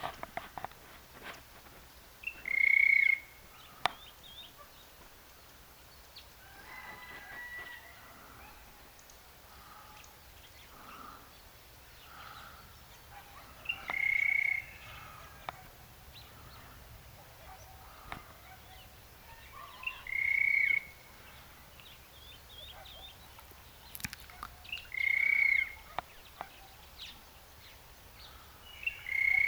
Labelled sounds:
Brubru (Nilaus afer)
- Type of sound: call